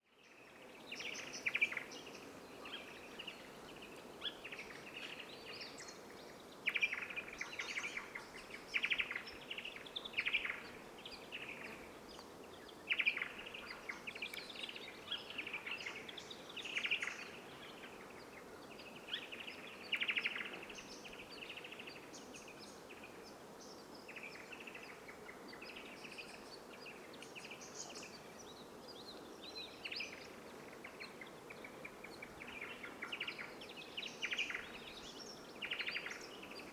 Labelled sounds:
Fuscous Honeyeater (Ptilotula fusca)
- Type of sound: call
- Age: adult
- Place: Chiltern, Victoria, Australia
- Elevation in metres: 260
- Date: 2018-03-20 10:30
- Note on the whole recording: Recorded in the National Park, Chiltern, in the Box Ironbark forest